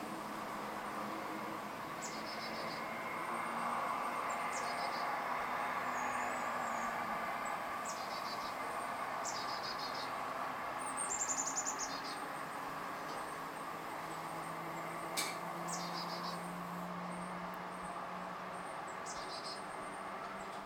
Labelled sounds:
Carolina Chickadee (Poecile carolinensis)